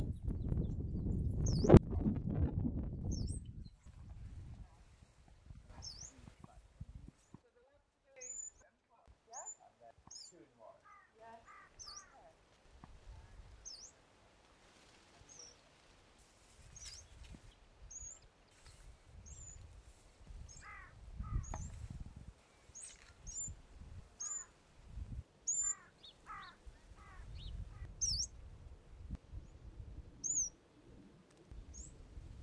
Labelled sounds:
Yellow-browed Warbler (Phylloscopus inornatus)
- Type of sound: call
- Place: Kilnsea, East Riding of Yorkshire, England, United Kingdom
- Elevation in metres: 0
- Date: 2020-10-01 10:00
- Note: Typical autumn migration call heard several times but also several call variations. The bird was very close and showed well in a small sycamore and hawthorn. No other birds were alongside it